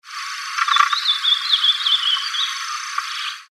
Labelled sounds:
Masked Yellowthroat (Geothlypis aequinoctialis)
- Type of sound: song
- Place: Samaipata, Bolivia
- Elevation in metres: 1700
- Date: 2020-02-11 09:00